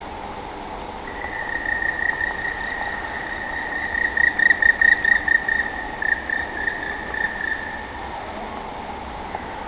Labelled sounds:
Black Woodpecker (Dryocopus martius)
- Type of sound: song
- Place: Urzhumka, Russian Federation
- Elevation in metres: 120
- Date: 2012-09-16